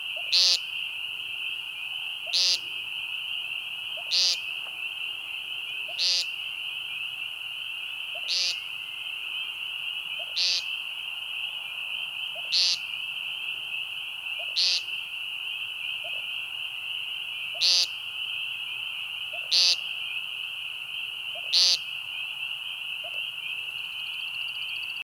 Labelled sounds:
American Woodcock (Scolopax minor)
- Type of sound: call